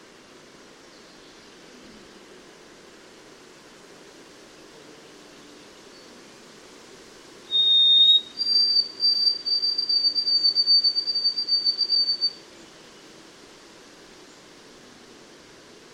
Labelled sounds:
White-throated Sparrow (Zonotrichia albicollis)
- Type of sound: song